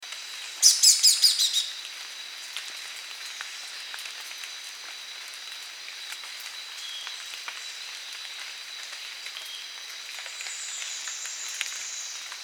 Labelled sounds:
Wedge-billed Woodcreeper (Glyphorynchus spirurus)
- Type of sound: call
- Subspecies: pectoralis
- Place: Las Heliconias Lodge, Alajuela, Costa Rica
- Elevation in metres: 550
- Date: 2016-11-24 08:22